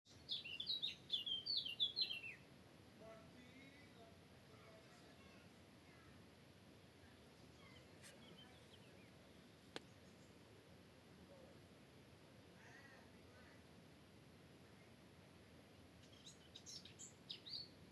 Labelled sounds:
Eurasian Blackcap (Sylvia atricapilla)
- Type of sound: song
- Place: San Pietro in Guarano (near Redipiano), Provincia di Cosenza, Calabria, Italy
- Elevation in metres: 800
- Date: 2023-06-17 09:27